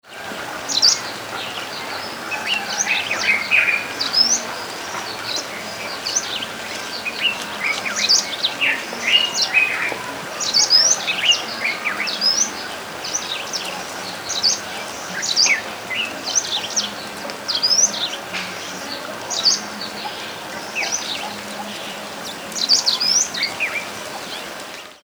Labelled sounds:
Lemon-breasted Canary (Crithagra citrinipectus)
- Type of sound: call, song
- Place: Vilanculos, Vilankulo, Inhambane Province, Mozambique
- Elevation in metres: 10
- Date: 2017-11-26 09:40